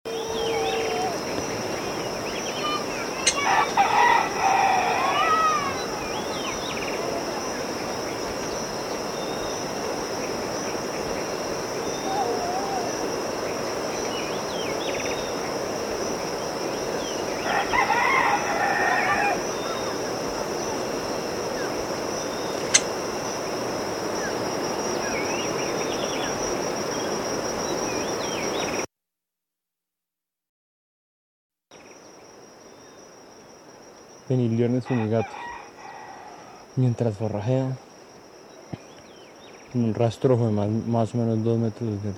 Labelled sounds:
Smoky-brown Woodpecker (Leuconotopicus fumigatus)
- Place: PNN Picachos, río Pato cuenca alta, Colombia
- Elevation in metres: 1300
- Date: 1997-11-01